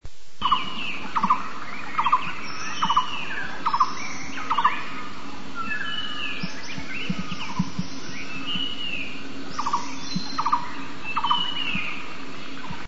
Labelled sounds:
Blue-throated Barbet (Psilopogon asiaticus)
- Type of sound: song
- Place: Doi Chiang Dao, Thailand